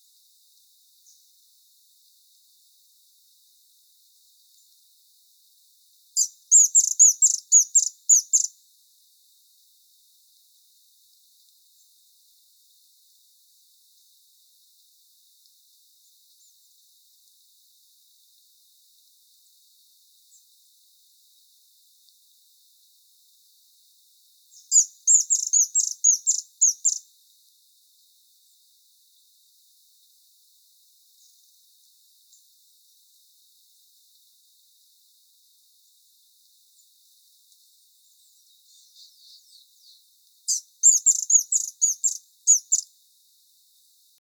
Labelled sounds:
Black-capped Tyrannulet (Phyllomyias nigrocapillus)
- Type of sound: song